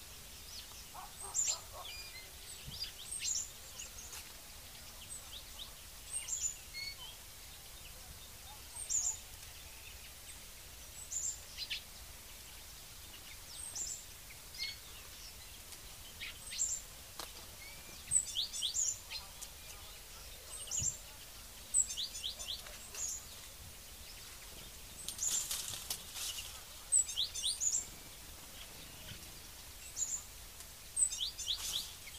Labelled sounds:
Common Linnet (Linaria cannabina)